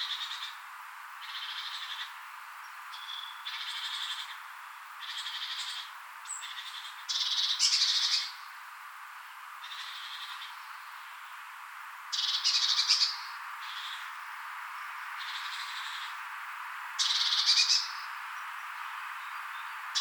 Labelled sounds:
Eurasian Blue Tit (Cyanistes caeruleus)